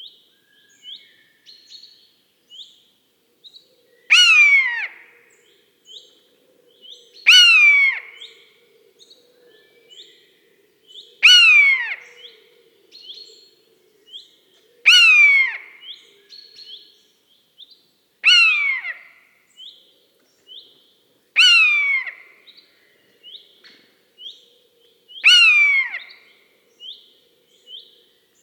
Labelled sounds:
Common Buzzard (Buteo buteo)
- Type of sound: alarm call